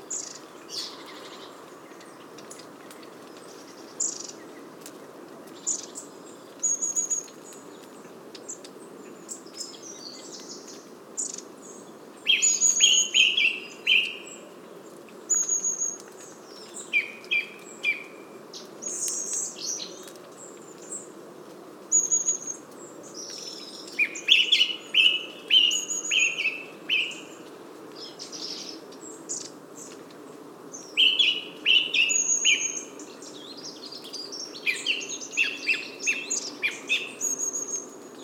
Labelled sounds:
Song Thrush (Turdus philomelos)